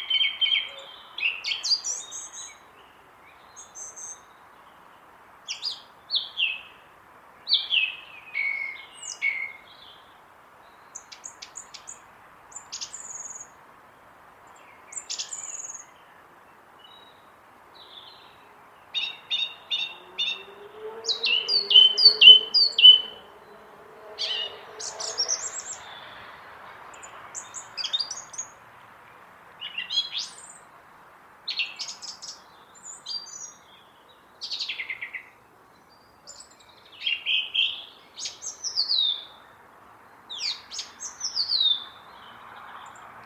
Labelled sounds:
Song Thrush (Turdus philomelos)
- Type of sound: song